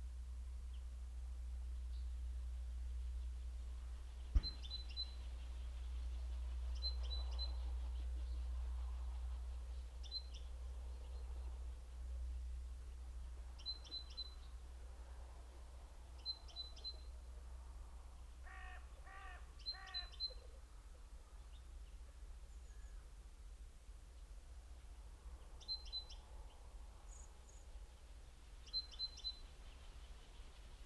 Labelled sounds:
Great Tit (Parus major)
- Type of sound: call